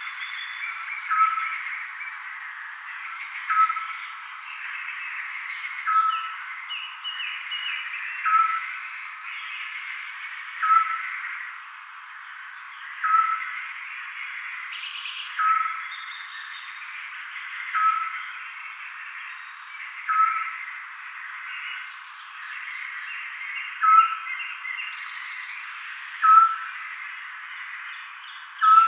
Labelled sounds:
Eurasian Scops Owl (Otus scops)
- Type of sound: song